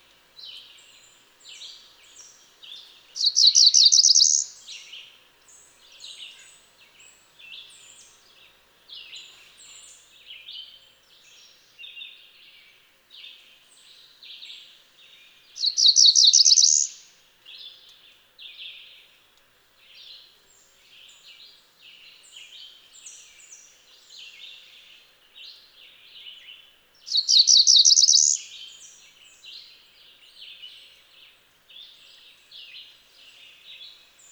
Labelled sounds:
Cerulean Warbler (Setophaga cerulea)
- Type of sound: song